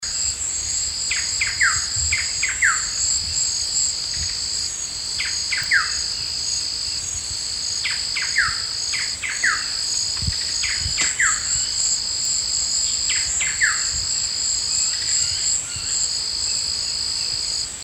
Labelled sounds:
Coraya Wren (Pheugopedius coraya)
- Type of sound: call
- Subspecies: griseipectus
- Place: Orellana: 'Maxus' road km 37 (27 km SSE Pompeya), Ecuador
- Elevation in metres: 250
- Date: 1994-11-13